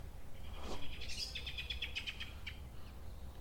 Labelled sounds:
Common Blackbird (Turdus merula)
- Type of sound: flight call
- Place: Baix Camp (near Cambrils), Tarragona, Catalunya, Spain
- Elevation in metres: 0
- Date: 2020-11-15 09:30